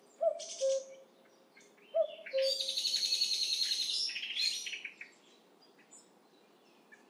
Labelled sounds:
Common Blackbird (Turdus merula)
- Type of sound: call
- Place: Dahme-Spreewald (near Königs Wusterhausen), Brandenburg, Germany
- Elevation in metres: 40
- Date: 2020-06-21 09:11